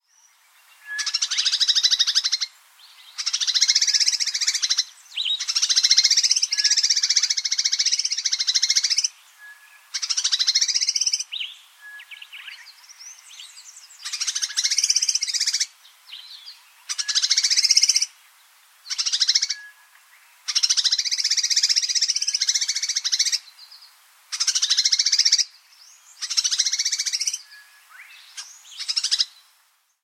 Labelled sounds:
Grey Sunbird (Cyanomitra veroxii)
- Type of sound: alarm call
- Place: Near Port Alfred, Eastern Cape, South Africa
- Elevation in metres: 90
- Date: 2018-08-25 07:53
- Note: Calling from low shrub in riverine bush